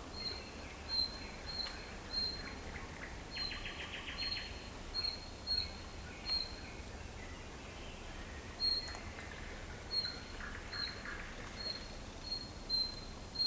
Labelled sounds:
Thrush Nightingale (Luscinia luscinia)
- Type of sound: alarm call